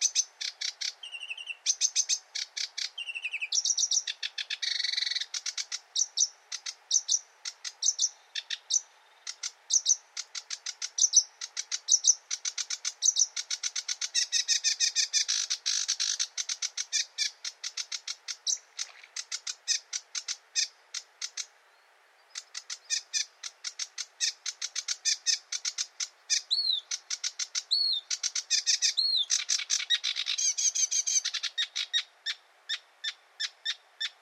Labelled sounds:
Sedge Warbler (Acrocephalus schoenobaenus)
- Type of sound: song